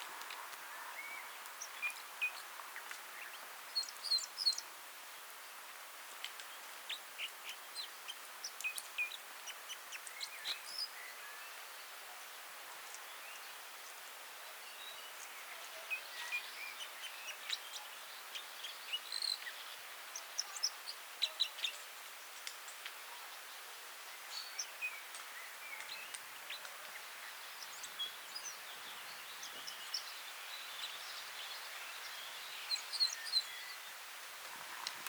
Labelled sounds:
Red Crossbill (Loxia curvirostra)
- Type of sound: call, song
- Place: Gedser village - unspecified, Denmark
- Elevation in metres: 4
- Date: 2016-06-11 14:25
- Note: One or a few bird resting in a large pine tree top. Despite intense searching it was not possible to locate the bird(s). Not breeding the area but possible 10-15 km to the north